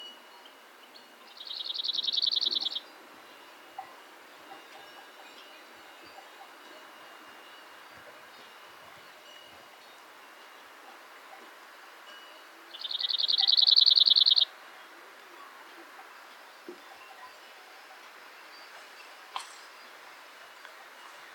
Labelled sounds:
Cirl Bunting (Emberiza cirlus)
- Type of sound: song
- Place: Gänsbrunnen, Thal District, Canton of Solothurn, Switzerland
- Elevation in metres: 950
- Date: 2016-07-31 12:00